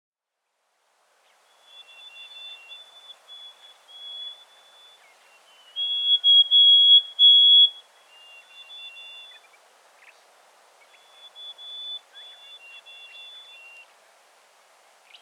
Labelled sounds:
Pied Honeyeater (Certhionyx variegatus)
- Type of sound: song
- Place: Stud Creek, Sturt National Park, New South Wales, Australia
- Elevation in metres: 120
- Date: 2020-08-28 08:00